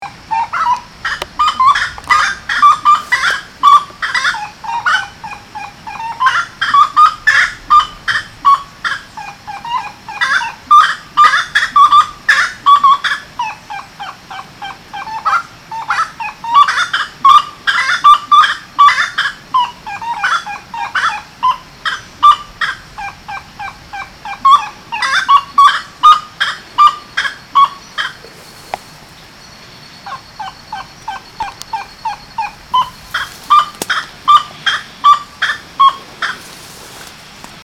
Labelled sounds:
Grey-cowled Wood Rail (Aramides cajaneus)
- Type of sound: song
- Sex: female, male
- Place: Parque Nacional da Serra da Canastra (near São Roque de Minas), São Roque de Minas, Minas Gerais, Brazil
- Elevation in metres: 800
- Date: 2010-02-19 06:31